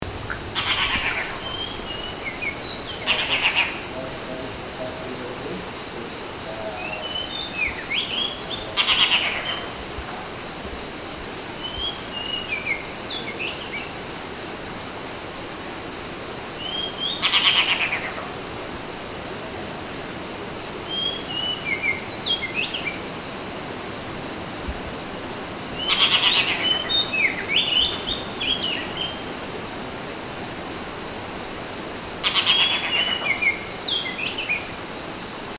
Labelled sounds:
Red-bearded Bee-eater (Nyctyornis amictus)
- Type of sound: song
- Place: Telecom loop. Fraser's Hill (Bukit Fraser), Pahang, Malaysia
- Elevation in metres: 1300
- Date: 2022-06-02 07:00